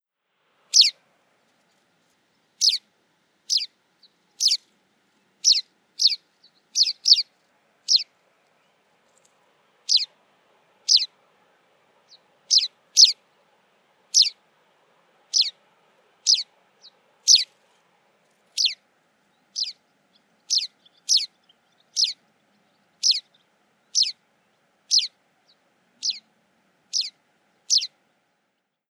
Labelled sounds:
Tawny Pipit (Anthus campestris)
- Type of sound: alarm call, call
- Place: Ravlunda skjutfält, Skåne, Sweden
- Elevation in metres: 30
- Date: 2018-07-28 06:00